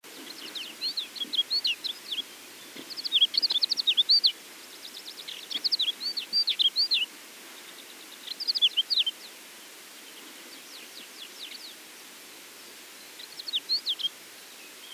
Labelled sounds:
Whinchat (Saxicola rubetra)
- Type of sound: song
- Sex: male
- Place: Lutowiska, Bieszczady County, Podkarpackie Voivodeship, Poland
- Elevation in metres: 1200
- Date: 2013-05-30 18:00
- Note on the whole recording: Little alerted male and second in the background in the presence of one female, one from some pairs located mostly on uppermost watter-heads on the highlands of Bieszczady Mountains. And most unusual song I have heard because of that I hope i do not make usual mistake - looking on one species and recording second